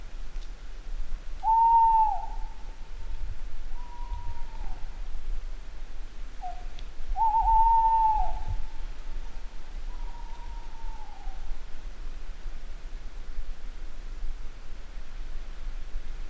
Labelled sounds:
Tawny Owl (Strix aluco)
- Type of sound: song
- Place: Gmina Rymanów, krośnieński, Województwo podkarpackie, Poland
- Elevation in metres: 650
- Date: 2018-06-03 21:30